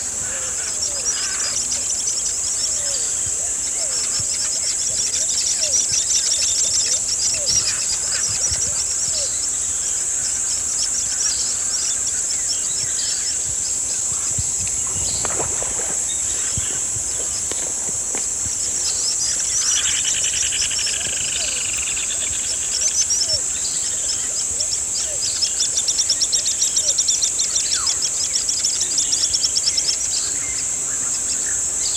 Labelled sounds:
Swallow-winged Puffbird (Chelidoptera tenebrosa)